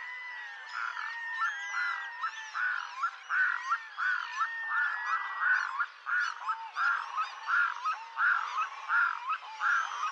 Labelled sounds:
Red-throated Loon (Gavia stellata)